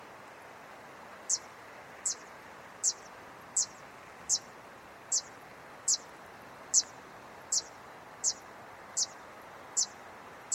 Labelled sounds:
Zitting Cisticola (Cisticola juncidis)
- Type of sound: song
- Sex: male
- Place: Litoral de Moledo (near Vila Praia de Âncora), Caminha, Viana do Castelo, Portugal
- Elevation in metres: 10
- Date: 2021-06-05 12:45